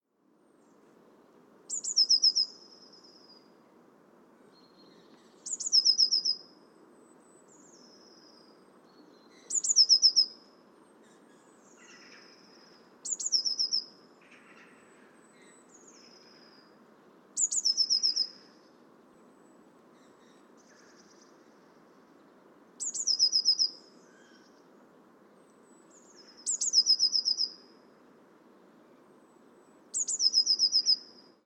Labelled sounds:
Eurasian Blue Tit (Cyanistes caeruleus)
- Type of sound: song
- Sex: male
- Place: Baggböle, Umeå, Västerbottens län, Sweden
- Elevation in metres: 10
- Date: 2020-03-04 09:00